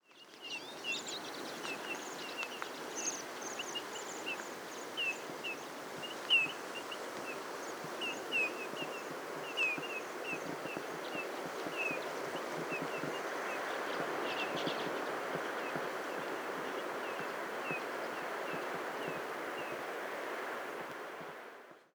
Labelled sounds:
Eurasian Bullfinch (Pyrrhula pyrrhula)
- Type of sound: call, flight call
- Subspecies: pyrrhula
- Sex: female, male
- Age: adult, juvenile
- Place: Landsort, Nynäshamn Municipality, Stockholms län, Sweden
- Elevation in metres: 10
- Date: 2023-11-12 11:30
- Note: Small group on passage, migrating overhead